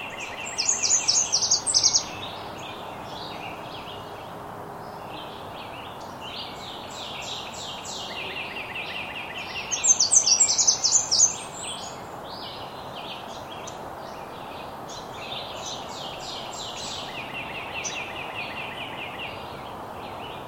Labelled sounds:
Nashville Warbler (Leiothlypis ruficapilla)
- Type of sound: song